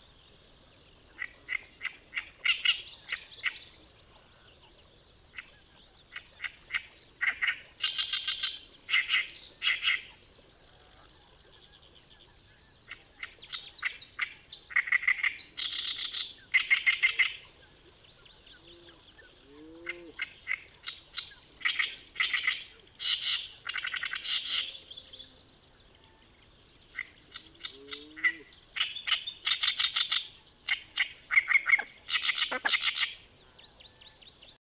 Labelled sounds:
Oriental Reed Warbler (Acrocephalus orientalis)
- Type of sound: song